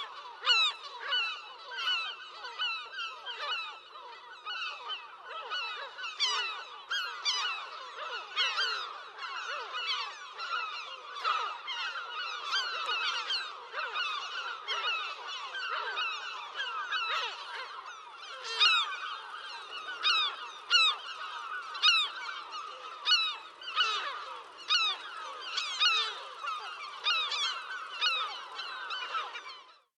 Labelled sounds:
European Herring Gull (Larus argentatus)
- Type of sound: call